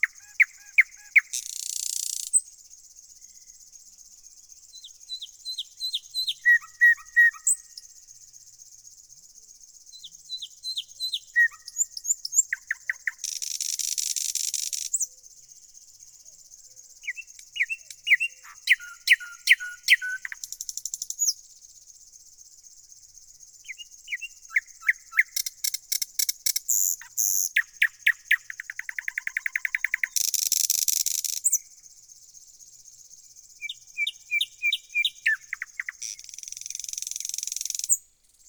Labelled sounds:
Thrush Nightingale (Luscinia luscinia)
- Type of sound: song